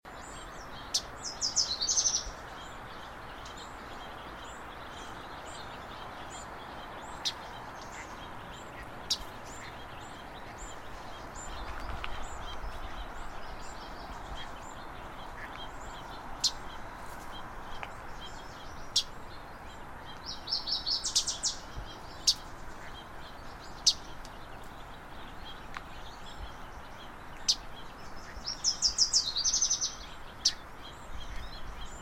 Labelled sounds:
American Yellow Warbler (Setophaga aestiva)
- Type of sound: song
- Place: Swan Lake, Victoria, Vancouver Island, BC, Canada
- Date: 2012-08-05 06:42